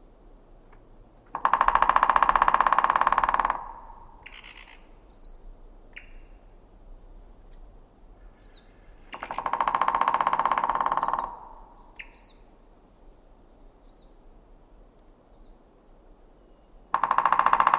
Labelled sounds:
Black-backed Woodpecker (Picoides arcticus)
- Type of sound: Drumming and quiet calls